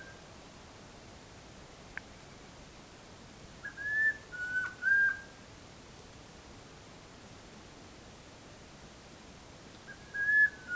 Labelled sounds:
Chestnut-crowned Antpitta (Grallaria ruficapilla)
- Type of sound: song